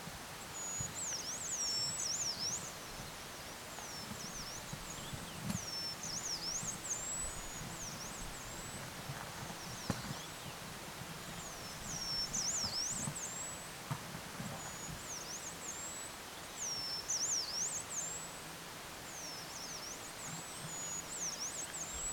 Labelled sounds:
Yellow-browed Warbler (Phylloscopus inornatus)
- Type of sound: song